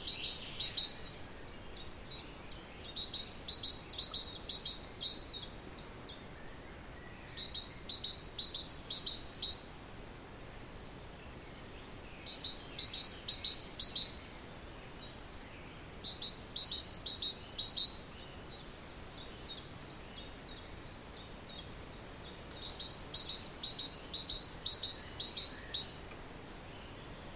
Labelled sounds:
Great Tit (Parus major)
- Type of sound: song